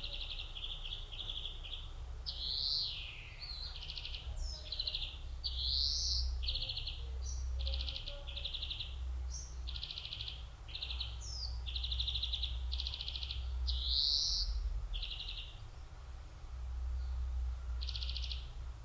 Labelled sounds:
European Greenfinch (Chloris chloris)
- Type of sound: song